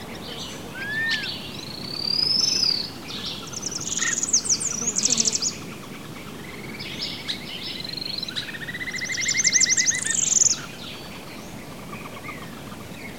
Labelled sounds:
Tropical Parula (Setophaga pitiayumi)
- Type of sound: song